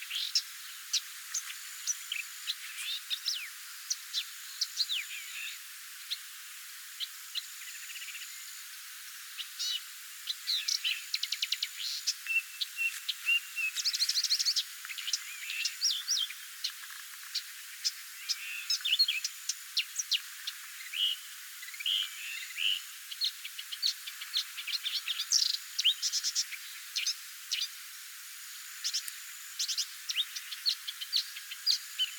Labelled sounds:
Marsh Warbler (Acrocephalus palustris)
- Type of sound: song